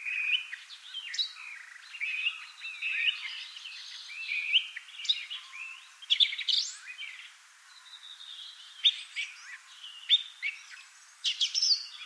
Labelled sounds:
Song Thrush (Turdus philomelos)
- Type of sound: song